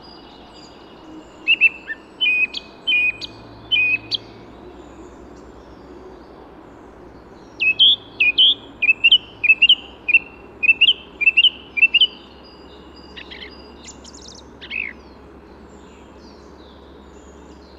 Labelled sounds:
Song Thrush (Turdus philomelos)
- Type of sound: song